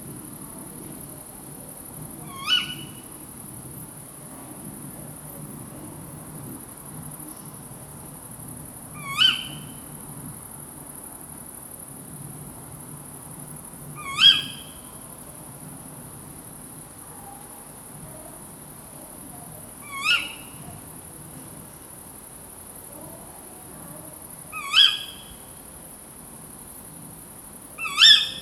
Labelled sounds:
Tawny Owl (Strix aluco)
- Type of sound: call
- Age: adult
- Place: D, NW, LEV, Opladen. Imbacher Weg, Garten und Gartenbrachen, Germany
- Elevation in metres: 80
- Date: 2023-09-17 21:18
- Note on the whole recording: Excited call towards end of recording!